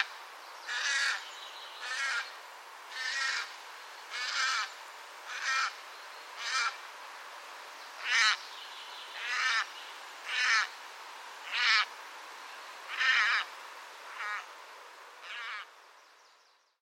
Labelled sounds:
Grey Heron (Ardea cinerea)
- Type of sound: flight call